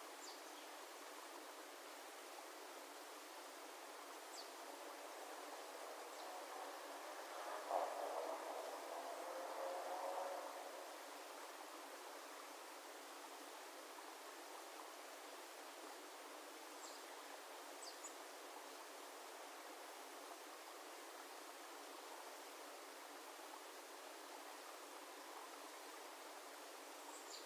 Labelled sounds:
Marsh Tit (Poecile palustris)
- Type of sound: call